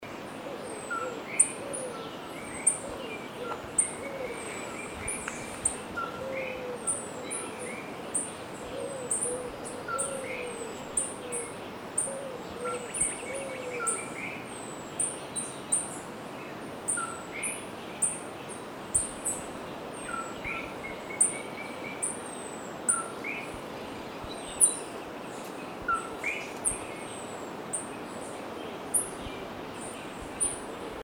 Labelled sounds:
Bananaquit (Coereba flaveola)
- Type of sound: call
- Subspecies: portoricensis
- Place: Casa Cubuy, El Yunque NP, Puerto Rico
- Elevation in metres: 400
- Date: 2009-04-04 06:35
- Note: 'Tip' calls from a bird in montane, disturbed humid forest. A very quiet song